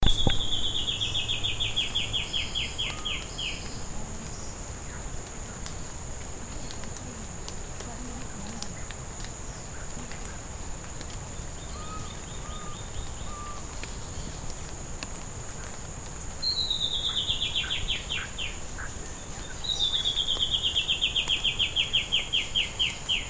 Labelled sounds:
White-bellied Antbird (Myrmeciza longipes)
- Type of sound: song
- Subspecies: boucardi
- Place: Tocaima, Cundinamarca, Colombia
- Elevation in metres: 400
- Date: 2017-04-11 11:39